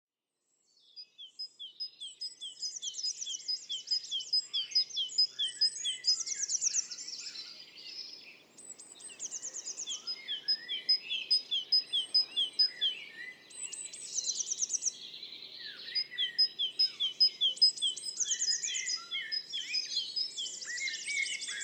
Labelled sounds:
Great Tit (Parus major)
- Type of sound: song
- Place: Arrondissement de Vannes (near Peillac), Morbihan, Brittany, La Garlaie du Plessis, France
- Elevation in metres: 10
- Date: 2024-03-31 09:32